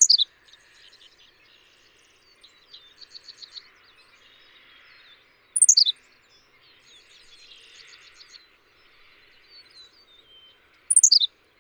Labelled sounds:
Henslow's Sparrow (Centronyx henslowii)
- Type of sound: song